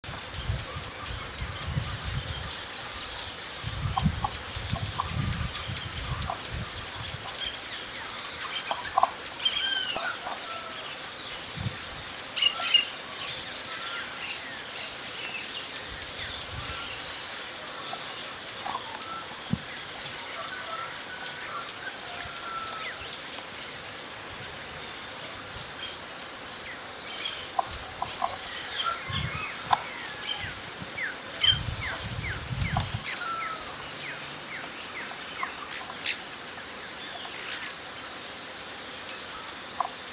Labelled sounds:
Gilded Sapphire (Hylocharis chrysura)
- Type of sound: song
- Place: Piscicultura - Goiânia, Goiânia, Goiás, Brazil
- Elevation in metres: 700
- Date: 2018-05-30 6:45